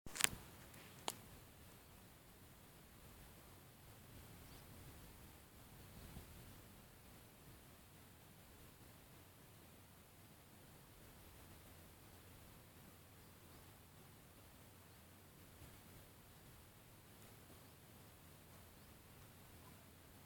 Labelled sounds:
Cream-colored Courser (Cursorius cursor)
- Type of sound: alarm call
- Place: Maxorata (near Antigua), Las Palmas, Canary Islands, Spain
- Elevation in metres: 180
- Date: 2013-09-11 18:30
- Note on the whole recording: Se oye Cursorius cursor a partir del minuto 3 y 20 segundos (3:20) hasta el minuto 4 hasta el segundo 30. Alarma cuando un individuo se separa del resto